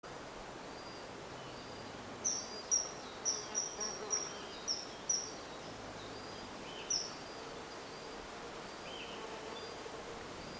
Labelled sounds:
Common Kingfisher (Alcedo atthis)
- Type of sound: flight call
- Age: adult
- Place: Siyava, Poretskiy Rayon, Chuvashia Republic, Russian Federation
- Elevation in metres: 80
- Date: 2023-07-09 05:00